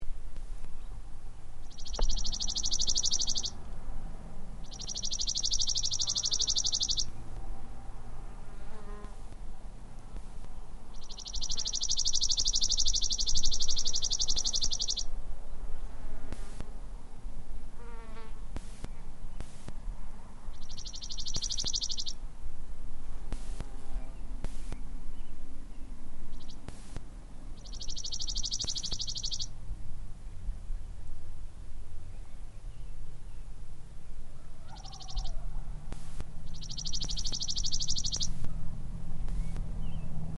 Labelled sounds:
Chipping Sparrow (Spizella passerina)
- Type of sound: song
- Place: Wheeler Peak Rd at 2625m, Great Basin NP, White Pine Cty., Nevada, United States
- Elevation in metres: 2750
- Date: 2012-06-15 14:50
- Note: singing from atop a pinyon pine near a road pullout. peculiar recorder-mic connection noise